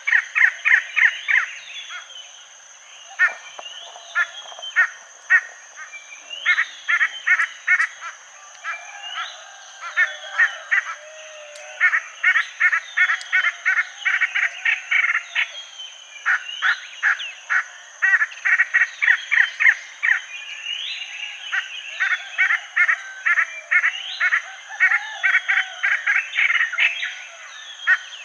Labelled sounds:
Yellow-bellied Greenbul (Chlorocichla flaviventris)
- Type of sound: dawn song